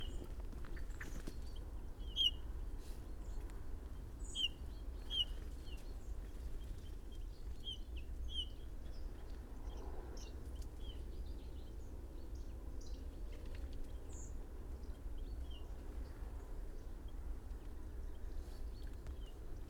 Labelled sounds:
Eurasian Bullfinch (Pyrrhula pyrrhula)
- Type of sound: call
- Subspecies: europaea
- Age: adult
- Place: Ryedale District, (near West Lutton), North Yorkshire, England, United Kingdom
- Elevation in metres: 100
- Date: 2019-10-22 08:21
- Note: Bullfinch call ... parabolic ... not filtered ... background noise